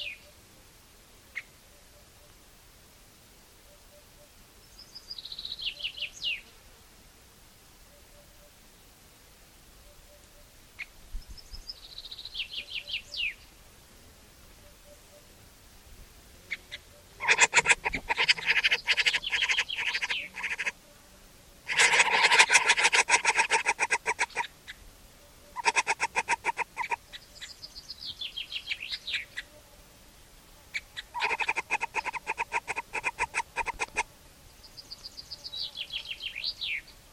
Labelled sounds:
Middle Spotted Woodpecker (Dendrocoptes medius)
- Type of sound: begging call
- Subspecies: medius
- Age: juvenile
- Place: Belchovi nivi, Strelcha, Pazardzhik Province, Bulgaria
- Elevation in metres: 600
- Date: 2015-06-03 14:37